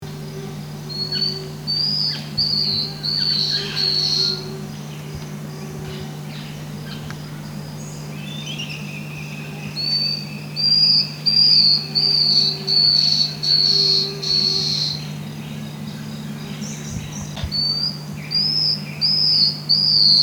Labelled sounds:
Scaled Antbird (Drymophila squamata)
- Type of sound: song
- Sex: male
- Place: Estação Ecológica Juréia-Itatins, Peruíbe, São Paulo -SP, Brazil
- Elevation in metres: 60
- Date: 2008-11-07 09:00
- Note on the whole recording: male singing in the forest after playback